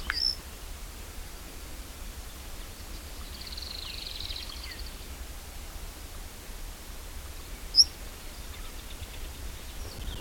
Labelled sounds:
White-winged Black Tyrant (Knipolegus aterrimus)